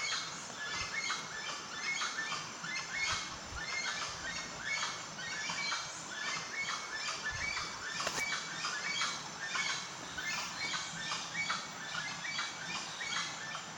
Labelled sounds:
Grey-headed Chachalaca (Ortalis cinereiceps)
- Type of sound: alarm call